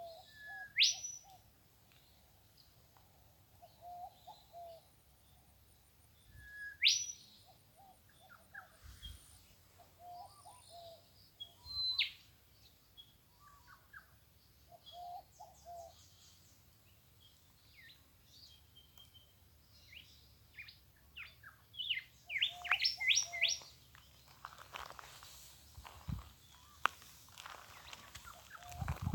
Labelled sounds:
Rufous Whistler (Pachycephala rufiventris)
- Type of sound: song